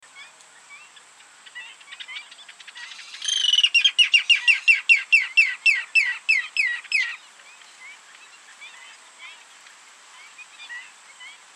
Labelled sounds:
African Rail (Rallus caerulescens)
- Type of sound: song
- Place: Lake Manyara National Park, road loop to lake, Babati, Arusha, Tanzania
- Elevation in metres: 950
- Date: 2017-11-01 15:30